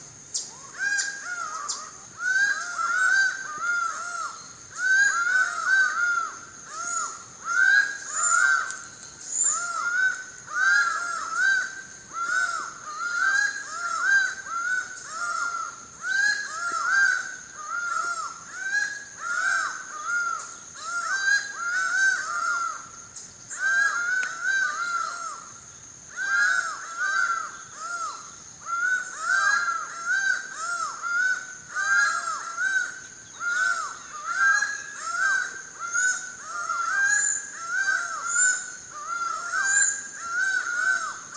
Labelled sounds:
Laughing Falcon (Herpetotheres cachinnans)
- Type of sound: song